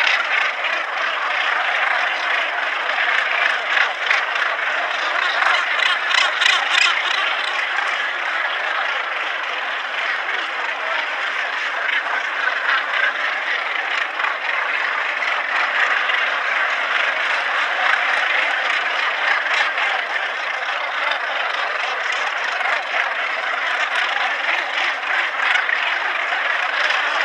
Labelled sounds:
Northern Gannet (Morus bassanus)
- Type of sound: call